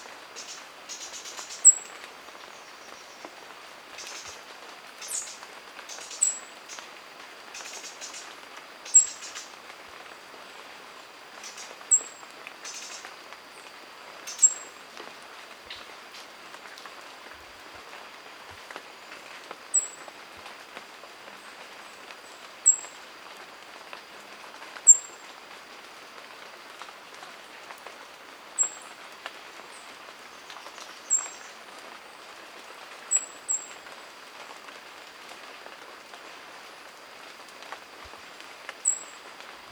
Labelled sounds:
Indigo Flowerpiercer (Diglossa indigotica)